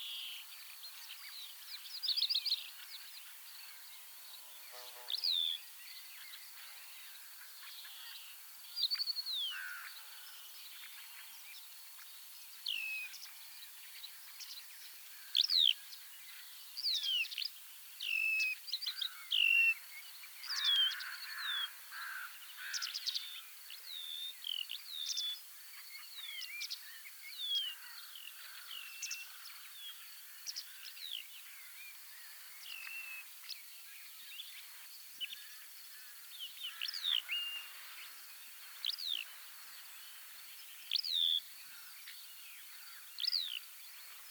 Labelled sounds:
Eurasian Skylark (Alauda arvensis)